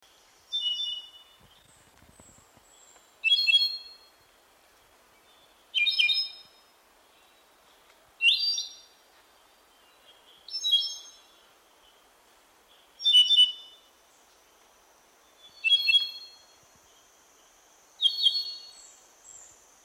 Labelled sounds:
Andean Solitaire (Myadestes ralloides)
- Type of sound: song
- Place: Mindo, Pichincha, Ecuador
- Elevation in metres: 1500
- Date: 2006-09-23 8:00